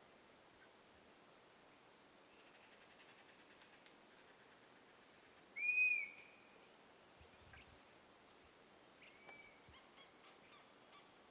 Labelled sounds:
Dusky-capped Flycatcher (Myiarchus tuberculifer)
- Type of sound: call